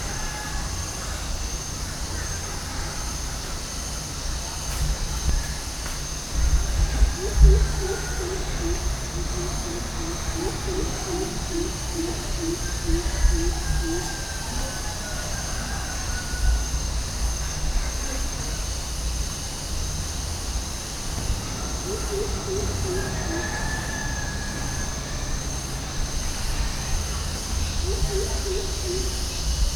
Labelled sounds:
Greater Coucal (Centropus sinensis)
- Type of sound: call